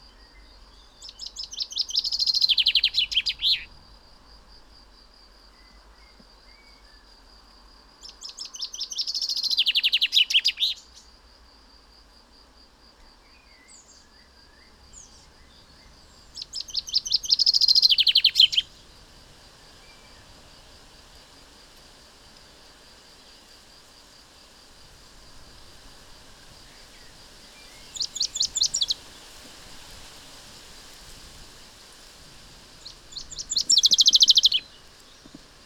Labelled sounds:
Common Chaffinch (Fringilla coelebs)
- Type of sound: call, song
- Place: Vigneux-de-Bretagne, Loire-Atlantique, Pays de la Loire, France
- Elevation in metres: 50
- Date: 2017-06-05 16:54